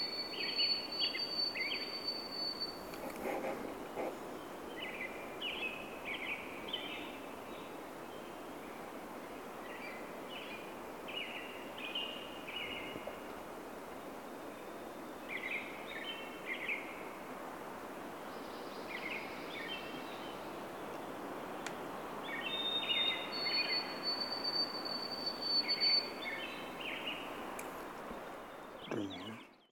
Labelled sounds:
White-throated Sparrow (Zonotrichia albicollis)
- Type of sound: song